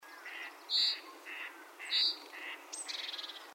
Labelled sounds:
Common Chaffinch (Fringilla coelebs)
- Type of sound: rain call
- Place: Lakenheath, Suffolk, United Kingdom
- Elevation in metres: 10
- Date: 2010-04-06